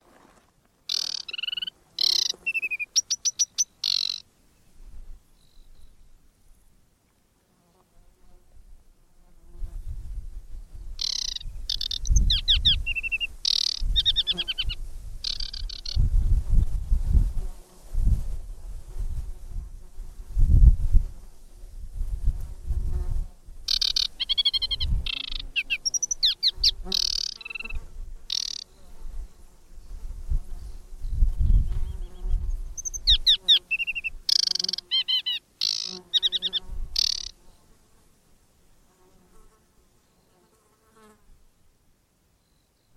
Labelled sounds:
Aquatic Warbler (Acrocephalus paludicola)
- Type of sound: song
- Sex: male
- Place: Lawki Swamp, Biebrzanski NP, Gmina Trzcianne (near Stójka), moniecki, podlaskie, Poland
- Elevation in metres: 100
- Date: 2015-07-01 10:00